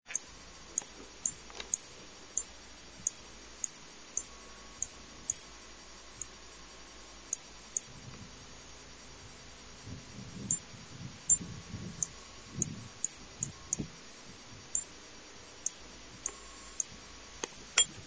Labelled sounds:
Grassland Sparrow (Ammodramus humeralis)
- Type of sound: call
- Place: Massambará/Vassouras RJ, Brazil
- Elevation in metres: 434
- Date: 2006-05-21 10:37
- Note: score for whole recording